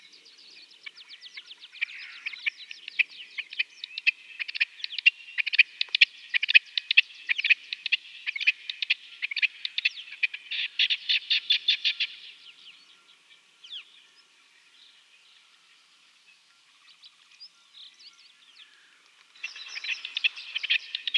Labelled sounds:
Rock Partridge (Alectoris graeca)
- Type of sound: song
- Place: Arrondissement de Thonon-les-Bains (near Vacheresse), Haute-Savoie, Auvergne-Rhône-Alpes, France
- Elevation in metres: 1700
- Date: 2022-06-06 07:00